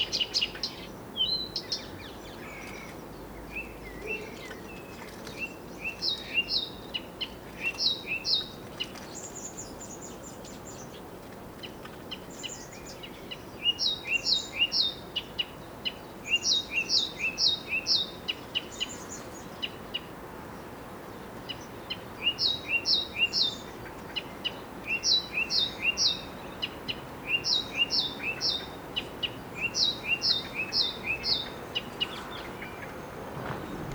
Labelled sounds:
Blyth's Reed Warbler (Acrocephalus dumetorum)
- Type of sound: song